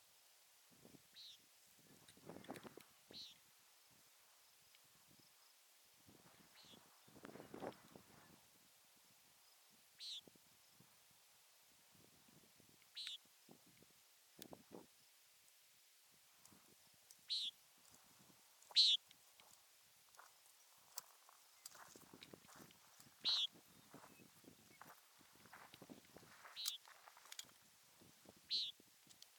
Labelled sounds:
Common Nighthawk (Chordeiles minor)
- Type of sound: flight song
- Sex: male
- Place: Soapstone Prairie Natural Area, Larimer County, Colorado, United States
- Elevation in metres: 1900
- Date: 2017-06-10 07:30
- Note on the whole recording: Recording edited. Song from a flying territorially defensive male close to presumed nest site and resting female